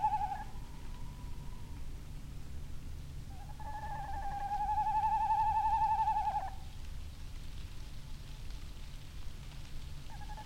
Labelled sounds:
Tawny Owl (Strix aluco)
- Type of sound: call